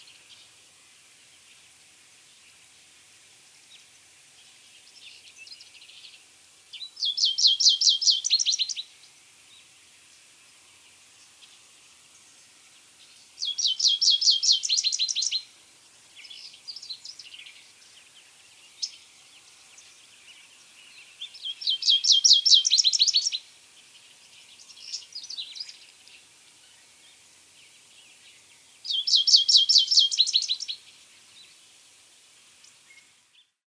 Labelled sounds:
American Goldfinch (Spinus tristis)
- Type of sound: song